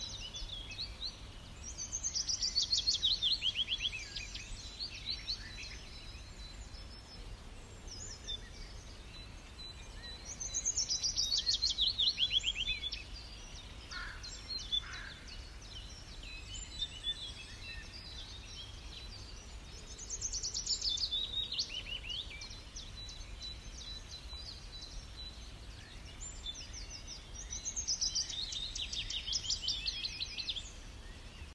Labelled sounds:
Willow Warbler (Phylloscopus trochilus)
- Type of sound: song